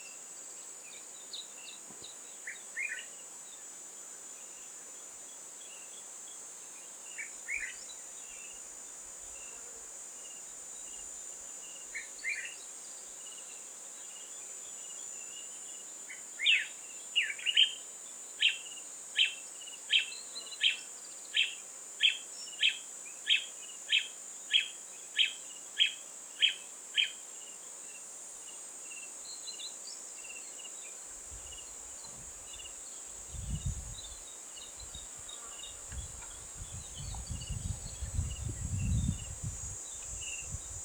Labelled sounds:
Lesser Honeyguide (Indicator minor)
- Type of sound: call